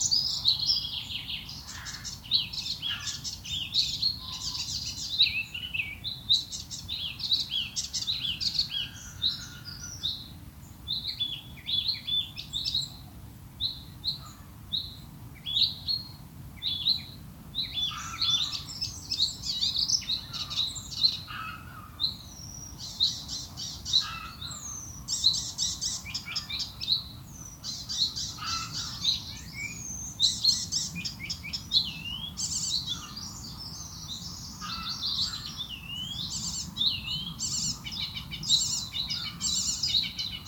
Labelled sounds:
Icterine Warbler (Hippolais icterina)
- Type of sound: song